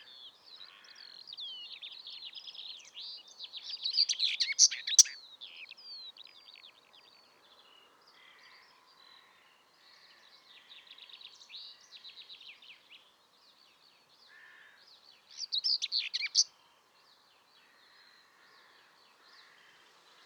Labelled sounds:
Common Whitethroat (Curruca communis)
- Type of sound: song